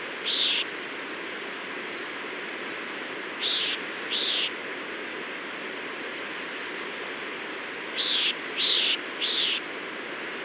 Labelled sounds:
Corsican Nuthatch (Sitta whiteheadi)
- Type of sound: alarm call